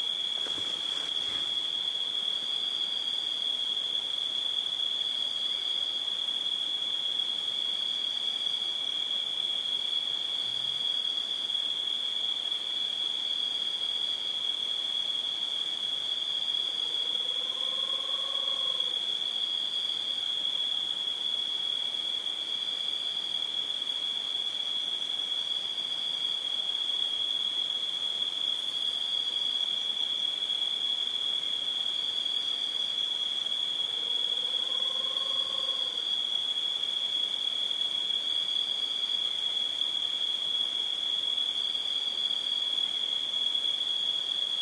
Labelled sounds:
West Peruvian Screech Owl (Megascops roboratus)
- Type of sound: song